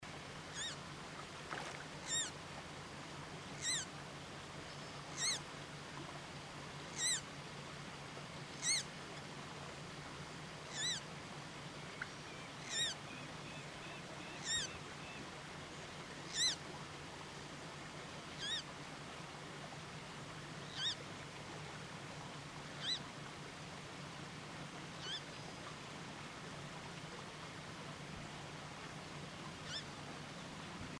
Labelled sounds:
Red-gartered Coot (Fulica armillata)
- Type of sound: call
- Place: Las Mellizas Wetland, Los Angeles, Chile
- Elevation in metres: 300
- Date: 2010-02-26 18:30
- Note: Chick call, Chilean name: Polluelo Tagua